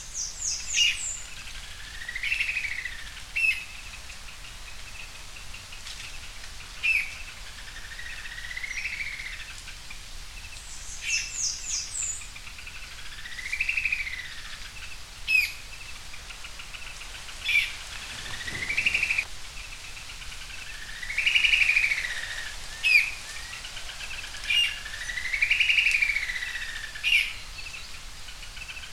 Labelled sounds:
Great Xenops (Megaxenops parnaguae)